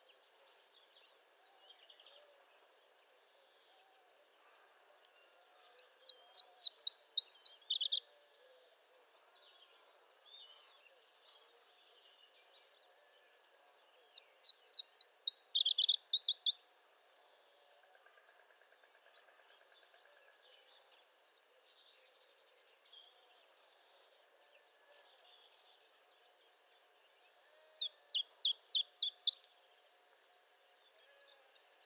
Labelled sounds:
Iberian Chiffchaff (Phylloscopus ibericus)
- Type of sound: song